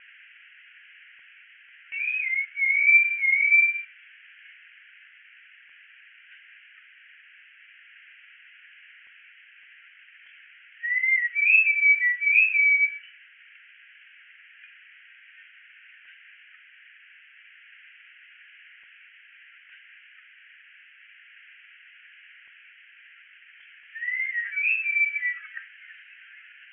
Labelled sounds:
Forest Rock Thrush (Monticola sharpei)
- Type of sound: flight call, song
- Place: Antsalova, Mahajanga, Madagascar
- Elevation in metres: 100
- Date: 2015-11-18 11:00